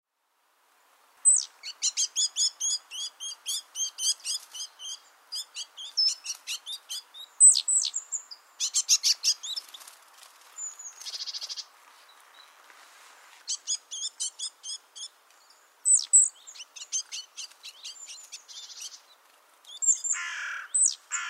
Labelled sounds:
Great Tit (Parus major)
- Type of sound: call
- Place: Waalsdorpervlakte, Meijendel, Wassenaar, ZH, Netherlands
- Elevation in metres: 2
- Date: 2013-04-10 07:30
- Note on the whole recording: Two tumbling over the ground fighting, first on the path, then under a bush. Some others nearby calling. Recording distance 1.5-2 m., but blind for my presence. Note the very high (raptor alarm?) calls in the last ten seconds. [52.113, 4.330]